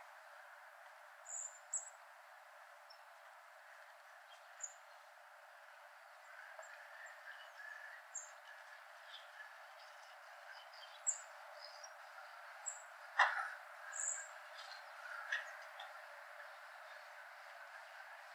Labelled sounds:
Common Blackbird (Turdus merula)
- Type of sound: call